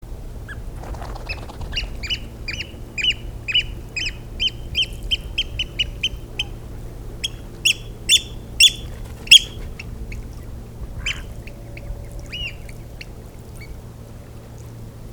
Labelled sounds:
Eurasian Oystercatcher (Haematopus ostralegus)
- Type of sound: call
- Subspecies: longipes
- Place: Mariinsko-Posadskiy rayon, Chuvashia, Russian Federation
- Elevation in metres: 50
- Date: 2017-05-23 23:00